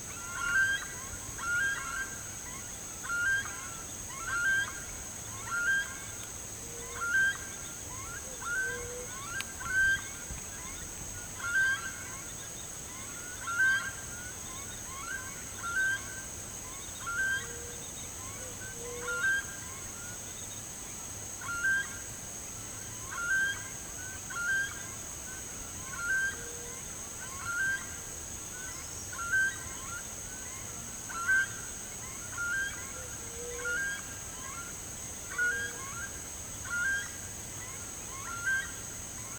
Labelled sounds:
Chestnut-winged Chachalaca (Ortalis garrula)
- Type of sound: song